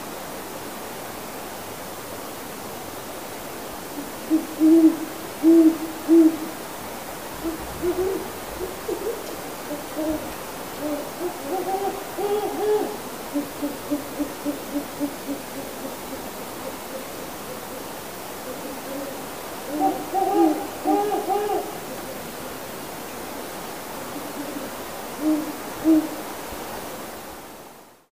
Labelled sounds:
Great Horned Owl (Bubo virginianus)
- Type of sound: call